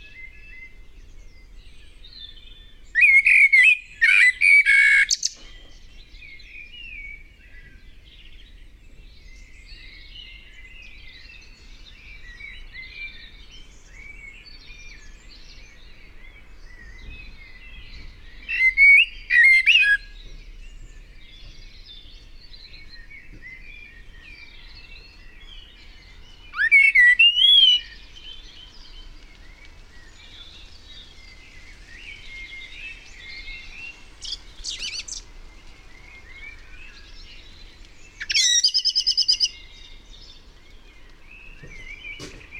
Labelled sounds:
Common Blackbird (Turdus merula)
- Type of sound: song